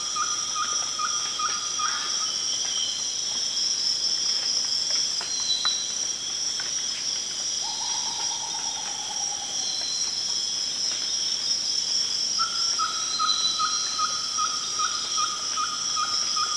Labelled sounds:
Ferruginous Pygmy Owl (Glaucidium brasilianum)
- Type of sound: song